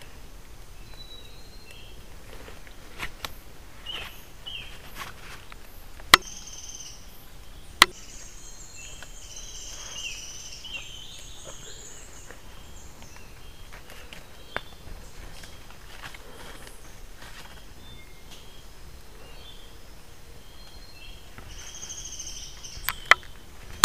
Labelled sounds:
Yellow-headed Manakin (Chloropipo flavicapilla)
- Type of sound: call